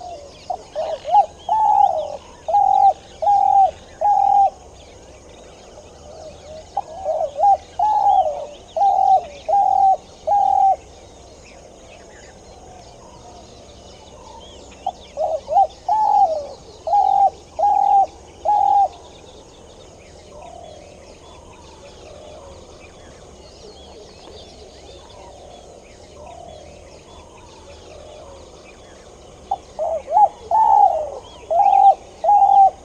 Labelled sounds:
Spotted Dove (Spilopelia chinensis)
- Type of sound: song